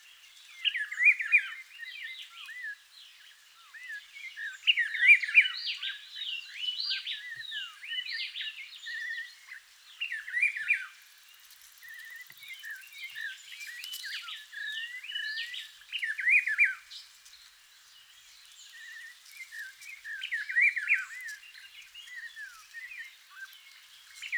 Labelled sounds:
Rufous-browed Peppershrike (Cyclarhis gujanensis)
- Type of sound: song
- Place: La Nueva Esperanza, San Juan Bautista Valle Nacional, Oaxaca, Mexico
- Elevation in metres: 550
- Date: 2024-04-13 16:04